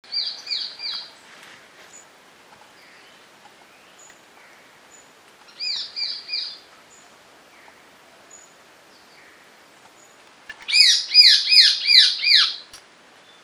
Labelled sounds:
White-collared Foliage-gleaner (Anabazenops fuscus)
- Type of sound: song
- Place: Trilha dos Tucanos, Tapirai, São Paulo, Brazil
- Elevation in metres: 750
- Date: 2018-09-10 8:31